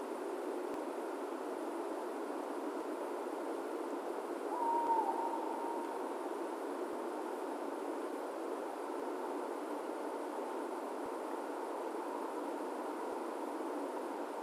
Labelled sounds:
Tawny Owl (Strix aluco)